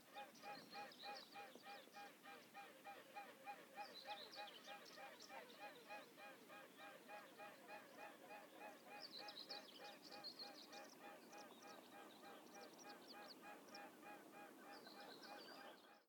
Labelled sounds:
Mute Swan (Cygnus olor)
- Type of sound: wing beats
- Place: Brusviken, Gotland, Sweden
- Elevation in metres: 0
- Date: 2015-05-26 06:50
- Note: Wing beats from three swans that flew along the seashore